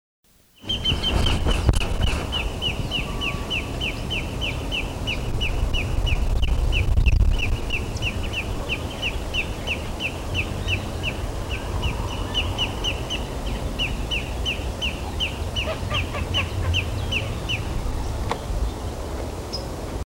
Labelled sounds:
Lesser Yellowlegs (Tringa flavipes)
- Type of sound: alarm call
- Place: Humedal de La Conejera (Bogota), Cundinamarca, Colombia
- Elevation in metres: 2600
- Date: 2000-03-04